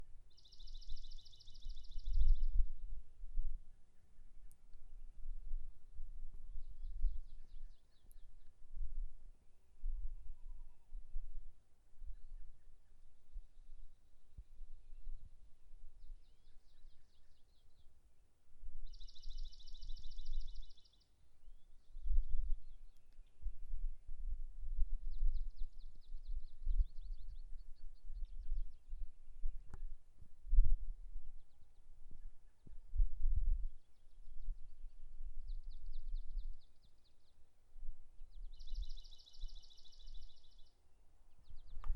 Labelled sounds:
Swamp Sparrow (Melospiza georgiana)
- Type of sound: call, song
- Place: Selwyn (near Bridgenorth), Peterborough County, Ontario, Canada
- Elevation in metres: 260
- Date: 2020-04-23 08:30